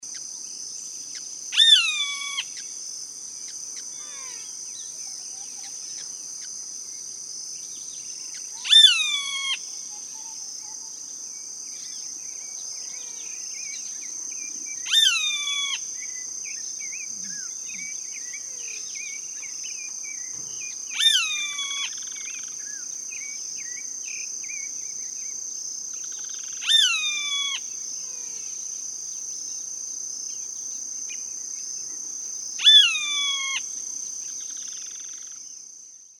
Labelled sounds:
Blackish Rail (Pardirallus nigricans)
- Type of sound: call
- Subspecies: nigricans
- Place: Boa Nova, Bahia, Brazil
- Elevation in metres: 800
- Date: 2001-11-08 16:56
- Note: Small marsh in pastureland. Aggressive call, near nest. This call (Call A in our DVD-ROM 'Birds of Brazil') is strikingly similar to the call of Roadside Hawk